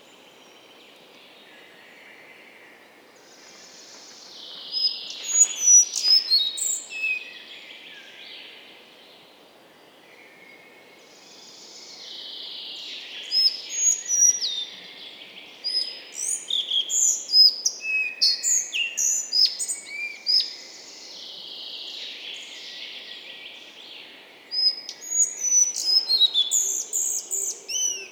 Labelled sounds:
Collared Flycatcher (Ficedula albicollis)
- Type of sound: song